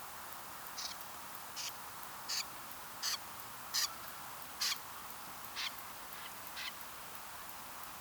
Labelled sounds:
Common Snipe (Gallinago gallinago)
- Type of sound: nocturnal flight call
- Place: Gif-sur-Yvette, Essonne, Île-de-France, France
- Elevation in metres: 70
- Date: 2021-01-07 18:00